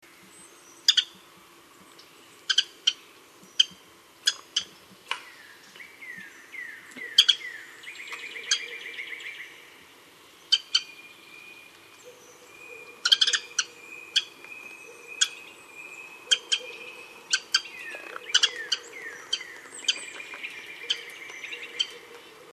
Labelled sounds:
Winter Wren (Troglodytes hiemalis)
- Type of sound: call
- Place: Congaree NP, SC, United States
- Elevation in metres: 30
- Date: 2002-03-09